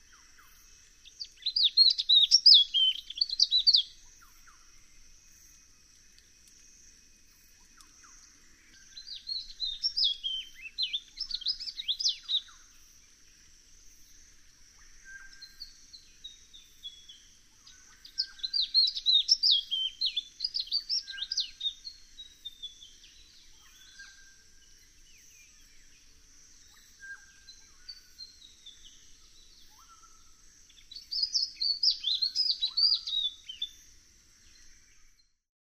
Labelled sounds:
Green Crombec (Sylvietta virens)
- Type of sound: song